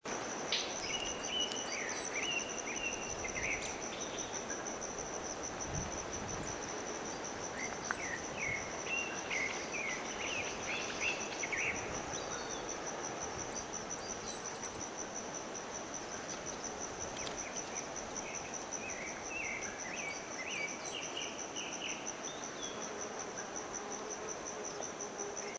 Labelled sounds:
Sao Francisco Sparrow (Arremon franciscanus)
- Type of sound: song
- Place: Caetité, state of Bahia, 5 Km south from Brejinho das Ametistas, Brazil
- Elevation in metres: 970
- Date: 2009-10-11 18:00